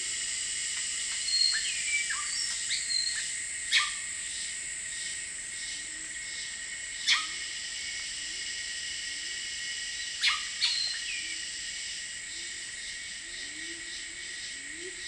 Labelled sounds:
Tooth-billed Bowerbird (Scenopoeetes dentirostris)